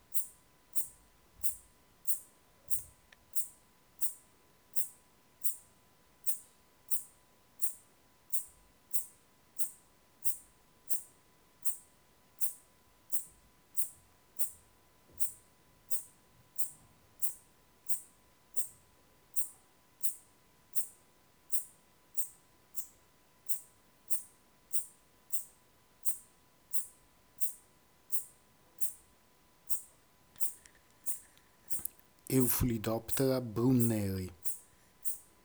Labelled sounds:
Eupholidoptera chabrieri
- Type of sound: calling song